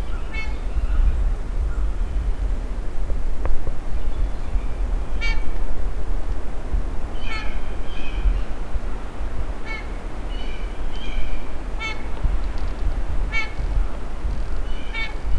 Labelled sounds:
Trumpeter Swan (Cygnus buccinator)
- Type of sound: call